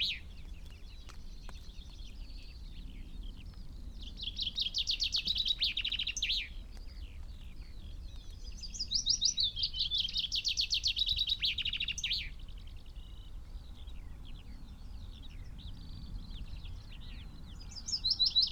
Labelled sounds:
Willow Warbler (Phylloscopus trochilus)
- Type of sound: song